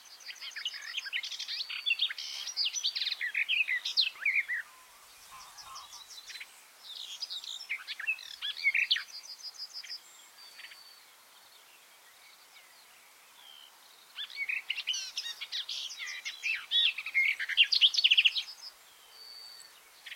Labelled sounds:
Garden Warbler (Sylvia borin)
- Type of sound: song